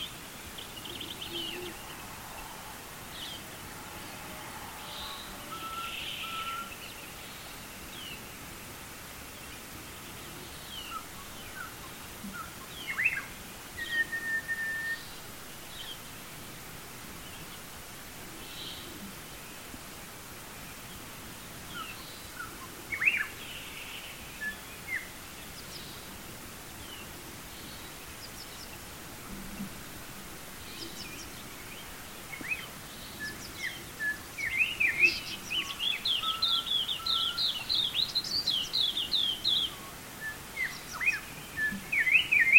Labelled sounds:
Chorister Robin-Chat (Cossypha dichroa)
- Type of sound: mimicking other birds